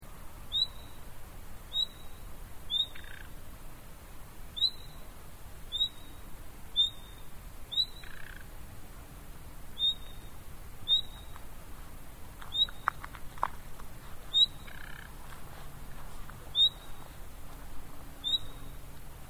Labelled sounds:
Common Nightingale (Luscinia megarhynchos)
- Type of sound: call
- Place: Kijfhoek, Meijendel, Zuid-Holland, Netherlands
- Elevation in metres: 0
- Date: 2009-07-16 21:30